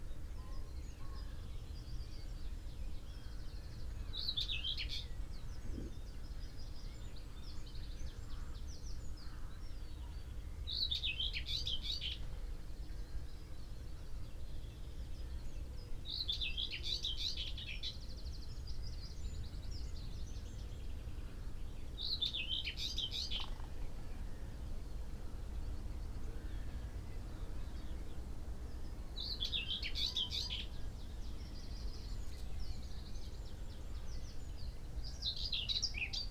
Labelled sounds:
Common Whitethroat (Curruca communis)
- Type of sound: song